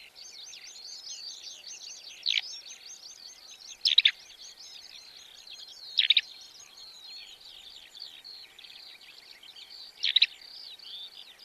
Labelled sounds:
Eurasian Skylark (Alauda arvensis)